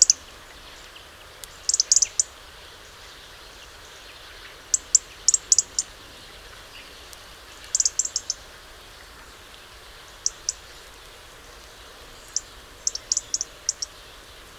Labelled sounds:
European Robin (Erithacus rubecula)
- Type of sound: call